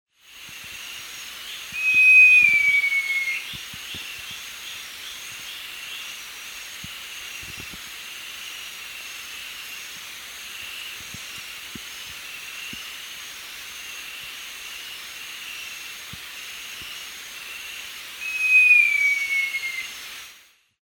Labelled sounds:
Great Jacamar (Jacamerops aureus)
- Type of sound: song
- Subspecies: isidori
- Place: Cabanas Yankuam, Zamora-Chinchipe, Ecuador
- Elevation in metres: 1200
- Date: 2008-03-21 15:55